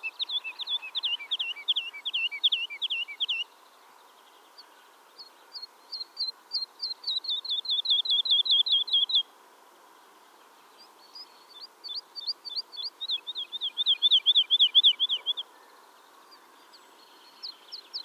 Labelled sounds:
Woodlark (Lullula arborea)
- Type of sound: song